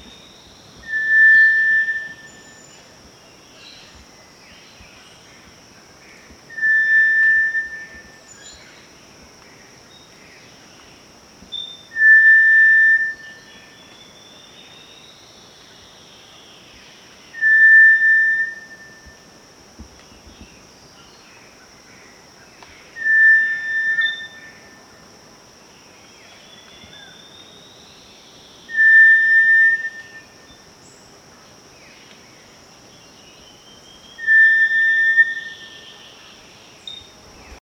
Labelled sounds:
Cinereous Tinamou (Crypturellus cinereus)
- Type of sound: song